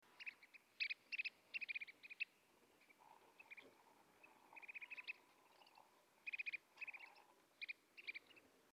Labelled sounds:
Kentish Plover (Charadrius alexandrinus)
- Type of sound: call
- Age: adult
- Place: Hengsha Island, Shanghai, Chongming, China
- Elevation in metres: 0
- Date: 2019-05-07 12:25